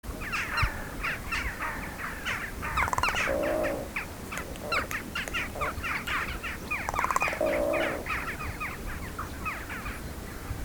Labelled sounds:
Hooded Crow (Corvus cornix)
- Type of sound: song, rare
- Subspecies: cornix
- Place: Cheboksary, gorod Cheboksary, Республика Чувашская - Чувашия, Russian Federation
- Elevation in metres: 190
- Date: 2015-03-15 11:00